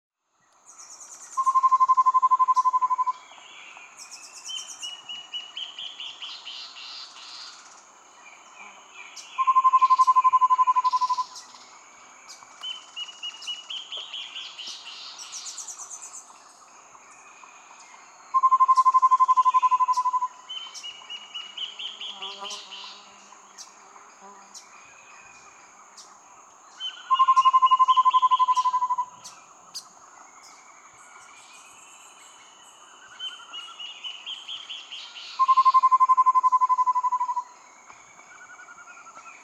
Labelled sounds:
Amazonian Pygmy Owl (Glaucidium hardyi)
- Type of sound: song
- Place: Mozeskreek area, W Suriname, Suriname
- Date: 2014-03-10 09:30